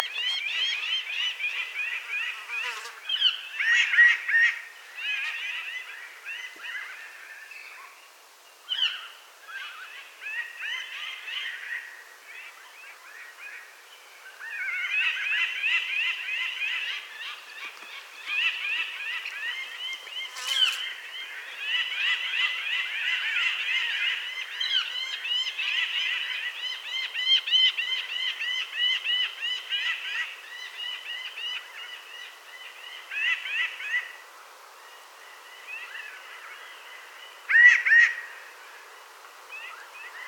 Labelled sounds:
Pinyon Jay (Gymnorhinus cyanocephalus)
- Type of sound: call
- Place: Kaibab National Forest, Coconino County, Arizona, United States
- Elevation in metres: 2200
- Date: 2020-07-18 13:18